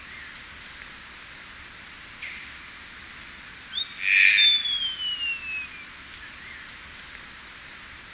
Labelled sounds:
Sharpbill (Oxyruncus cristatus)
- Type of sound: song
- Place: Campina Grande do Sul, Parana, Brazil
- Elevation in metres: 900
- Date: 2013-10-04 09:30